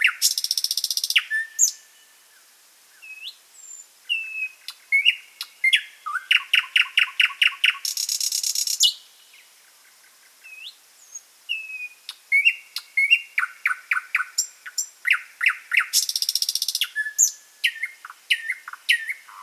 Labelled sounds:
Thrush Nightingale (Luscinia luscinia)
- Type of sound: song